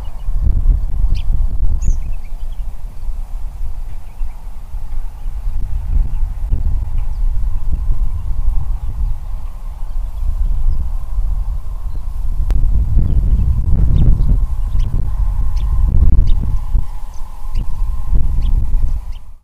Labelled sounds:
Long-billed Pipit (Anthus similis)
- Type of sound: call